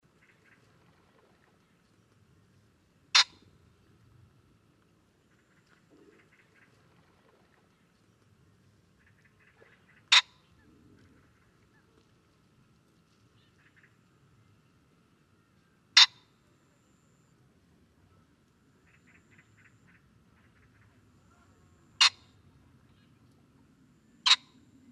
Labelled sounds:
Common Pheasant (Phasianus colchicus)
- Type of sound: call
- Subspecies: karpowi
- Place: Wild Duck Lake (=Yeyahu), Yanqing, Beijing, China
- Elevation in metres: 80
- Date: 2018-09-14 15:30